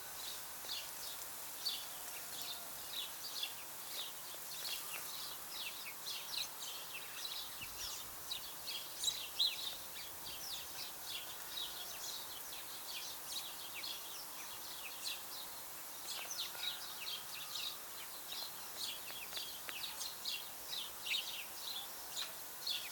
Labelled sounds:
House Sparrow (Passer domesticus)
- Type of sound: call